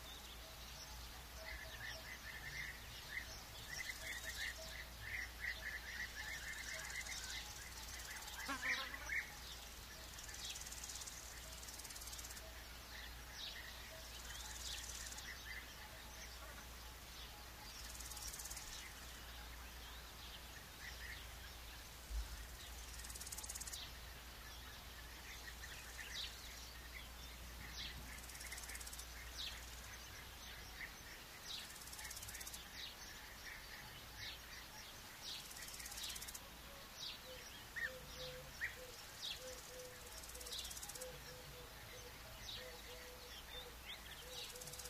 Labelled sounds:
European Bee-eater (Merops apiaster)